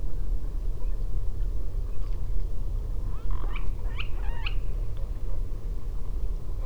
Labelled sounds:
Common Snipe (Gallinago gallinago)
- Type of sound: song
- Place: Tacumshin Lake (East End), County Wexford, Ireland
- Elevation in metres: 0
- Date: 2024-01-07 23:30